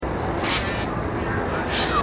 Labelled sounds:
Common Grackle (Quiscalus quiscula)
- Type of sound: call
- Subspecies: stonei
- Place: Central Park, New York city, USA, United States
- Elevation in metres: 20
- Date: 2019-10-19 14:00
- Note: A bird calling while feeding on the ground